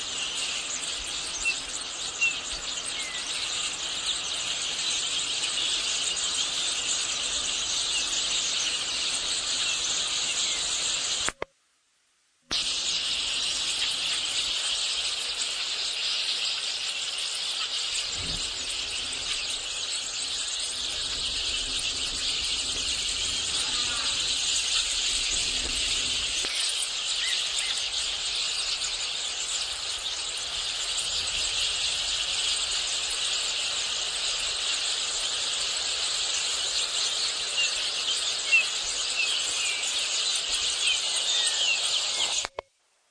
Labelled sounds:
Grassland Yellow Finch (Sicalis luteola)